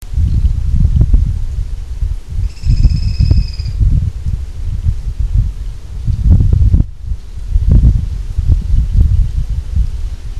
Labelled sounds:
Black-throated Tody-Tyrant (Hemitriccus granadensis)
- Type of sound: call
- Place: Parque Chicaque, Cundinamarca, Colombia
- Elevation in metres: 2600
- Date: 2008-09-14 09:00